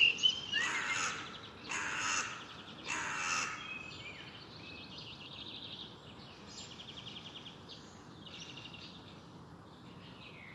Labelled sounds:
Hooded Crow (Corvus cornix)
- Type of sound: alarm call